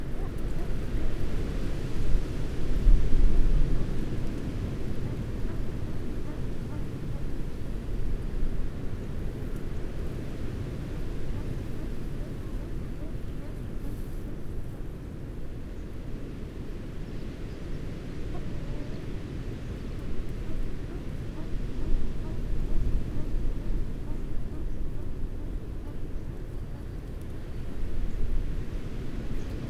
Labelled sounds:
Common Pheasant (Phasianus colchicus)
- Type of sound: call
- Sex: male
- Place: Ryedale District (near Helperthorpe), North Yorkshire, England, United Kingdom
- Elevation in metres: 90
- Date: 2018-04-17 05:03